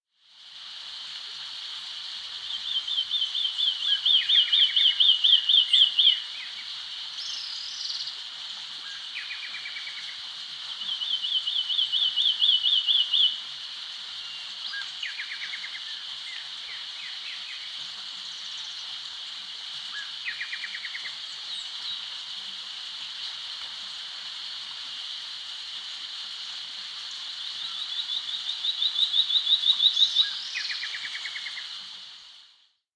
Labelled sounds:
Olivaceous Greenlet (Hylophilus olivaceus)
- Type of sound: song
- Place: Abra Patricia road, San Martín, Peru
- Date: 2007-12-31 08:30
- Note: ID certainty 100%. (Archiv. tape 524 side A track 7 seq. A)